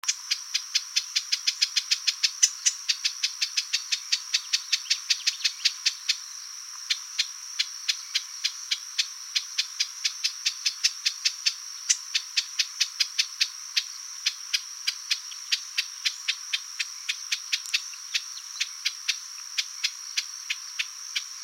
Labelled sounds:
Thick-billed Warbler (Arundinax aedon)
- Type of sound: call
- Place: Tambon Na Saeng, Amphoe Ko Kha, Chang Wat Lampang, Thailand
- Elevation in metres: 260
- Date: 2016-11-19 09:00